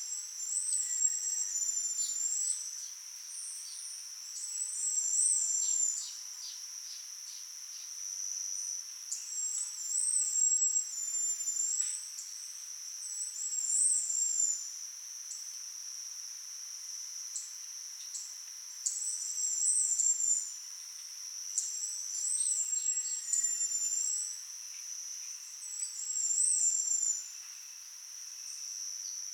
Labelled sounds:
Bicol Ground Warbler (Robsonius sorsogonensis)